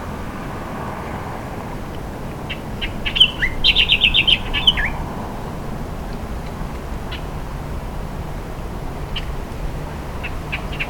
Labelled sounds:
Nauru Reed Warbler (Acrocephalus rehsei)
- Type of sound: song
- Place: Baiti, Nauru
- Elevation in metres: 30
- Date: 2017-02-25 03:00
- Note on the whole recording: Singing from low trees. Micronesian Pigeon Ducula oceanica is barely audible at 38,53,108,120, 138 sec